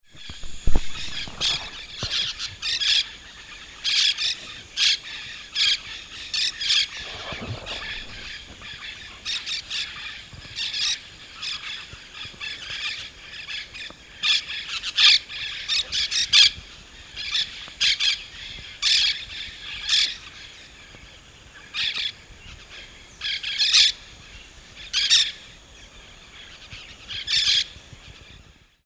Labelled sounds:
White-winged Parakeet (Brotogeris versicolurus)
- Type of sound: flight call
- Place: Islandia, across Amazon River from Otorongo Lodge, Loreto, Peru
- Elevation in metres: 85
- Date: 2011-08-08 6:22
- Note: Several small flocks (5-10 birds each) in flight over young river island